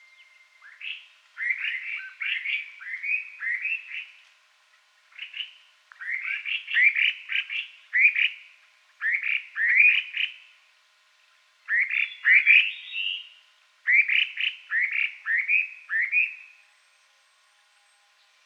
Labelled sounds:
Taiwan Scimitar Babbler (Pomatorhinus musicus)
- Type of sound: call
- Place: Lijia Forest Road, Taitung County, Taiwan Province, Taiwan
- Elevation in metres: 1000
- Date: 2017-03-02 16:30